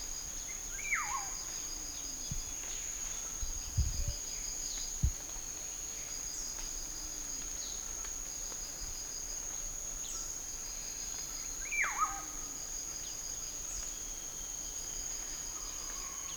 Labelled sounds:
Wetar Oriole (Oriolus finschi)
- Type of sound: song
- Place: Wetar Island, Indonesia
- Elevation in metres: 190
- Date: 2013-12-07 13:01
- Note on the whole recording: Taping about 2 minutes before this rec